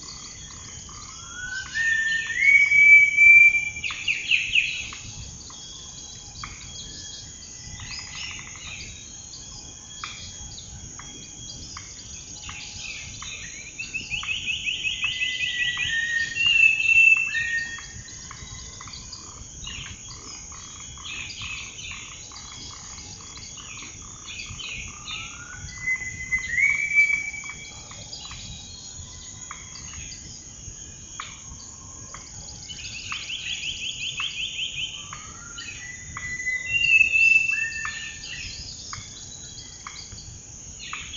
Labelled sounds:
Rufous-crowned Babbler (Malacopteron magnum)
- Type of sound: song